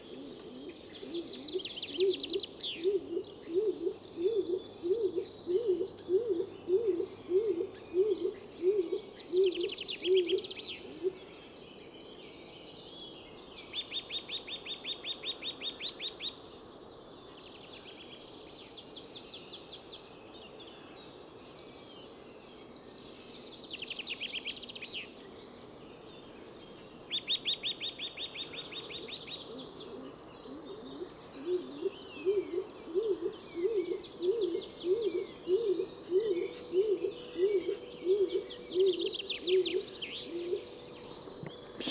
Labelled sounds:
Stock Dove (Columba oenas)
- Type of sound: song
- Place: Ville-d'Avray, Hauts-de-Seine, Île-de-France, France
- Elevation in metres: 130
- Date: 2020-04-05 07:00